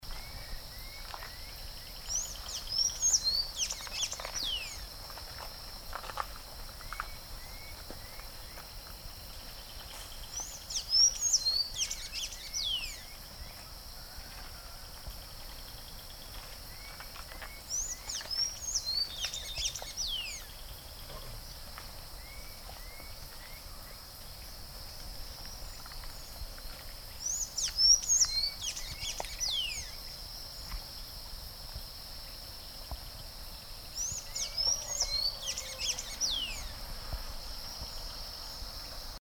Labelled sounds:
Golden-chevroned Tanager (Thraupis ornata)
- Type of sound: song
- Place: Parque Nacional Itatiaia (Hotel Simon), Rio de Janeiro, Brazil
- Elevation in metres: 1080
- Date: 2004-02-20